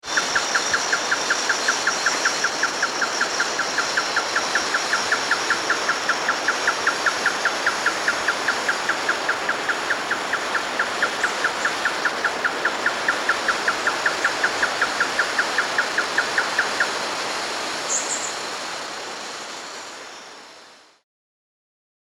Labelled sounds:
Bornean Barbet (Psilopogon eximius)
- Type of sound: song
- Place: Poring Hot Springs, Sabah, Borneo, Malaysia
- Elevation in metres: 600